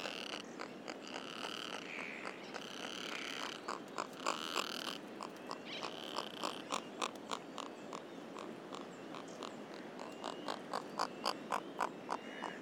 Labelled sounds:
Brown Noddy (Anous stolidus)
- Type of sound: call